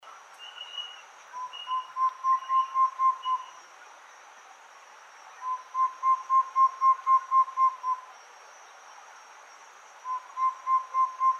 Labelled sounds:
White-spotted Flufftail (Sarothrura pulchra)
- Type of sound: song
- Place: Bunyangabu, Kabarole, Western Region, Uganda
- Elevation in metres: 1300
- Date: 2015-03-04 10:48
- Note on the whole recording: Same individual as in XC254846. Habitat: stream, shrubs, secondary evergreen forest